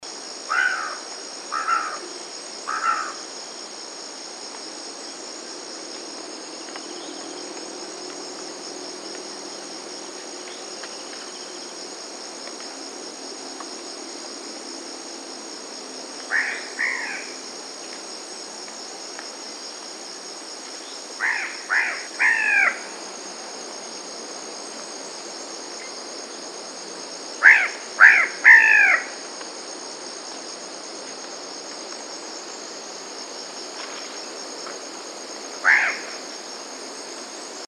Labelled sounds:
Small Crow (Corvus samarensis)
- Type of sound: call
- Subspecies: samarensis
- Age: adult
- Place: Near waterfall trail, Samar National Park, Eastern Visayas, Philippines
- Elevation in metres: 190
- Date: 2020-02-22 07:24